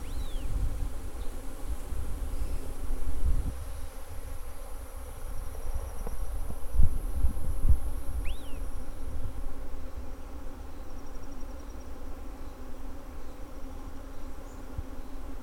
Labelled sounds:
Long-tailed Tyrant (Colonia colonus)
- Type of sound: song